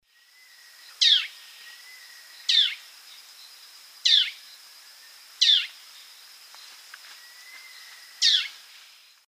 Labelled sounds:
Olive-crowned Yellowthroat (Geothlypis semiflava)
- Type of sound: call
- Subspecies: semiflava
- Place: Santo Domingo: 'Tinalandia', Ecuador
- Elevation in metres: 800